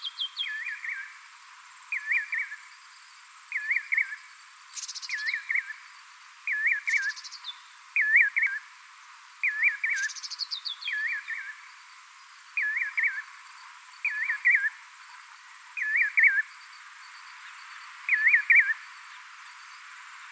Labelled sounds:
Donaldson Smith's Nightjar (Caprimulgus donaldsoni)
- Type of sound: song
- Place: Chakama, Malindi, Kilifi County, Kenya
- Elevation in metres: 190
- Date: 2022-04-20 19:00